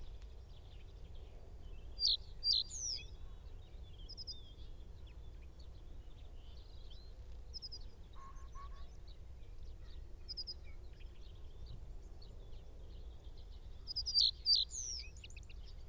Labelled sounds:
Common Reed Bunting (Emberiza schoeniclus)
- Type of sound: song